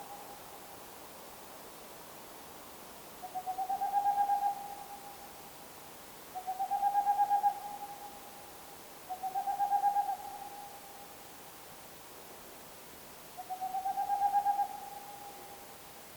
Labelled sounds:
Boreal Owl (Aegolius funereus)
- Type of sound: song